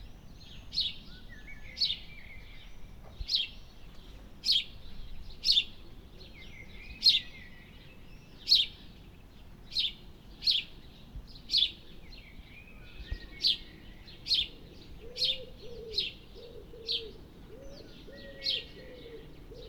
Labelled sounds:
House Sparrow (Passer domesticus)
- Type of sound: call
- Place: Kreisfreie Stadt Speyer (near Speyer), Karlsruhe, Rheinland-Pfalz, Germany
- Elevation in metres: 100
- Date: 2022-05-07 7:50